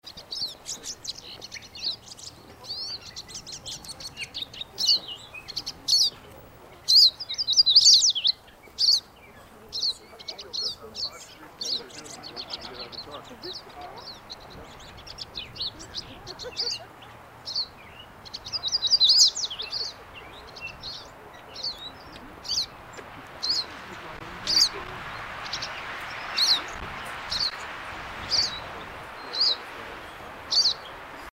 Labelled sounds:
Pine Siskin (Spinus pinus)
- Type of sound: call, song
- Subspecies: pinus
- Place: Clingman's Dome, Great Smoky Mountains National Park, North Carolina, United States
- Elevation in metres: 2000
- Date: 2013-05-25 11:00
- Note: Several birds seen here moving about the Fraser Firs and stunted brush. This song given in circular flight from a close fir out and back with some human noise in the background